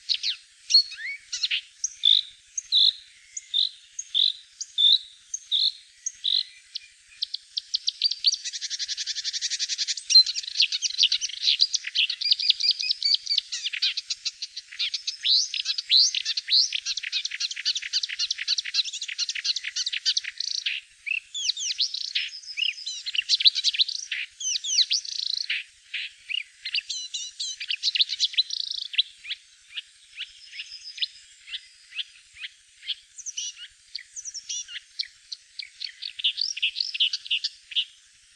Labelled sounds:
Marsh Warbler (Acrocephalus palustris)
- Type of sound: song